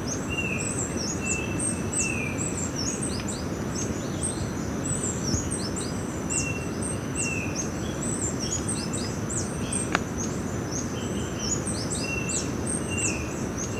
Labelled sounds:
Stripe-throated Hermit (Phaethornis striigularis)
- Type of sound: song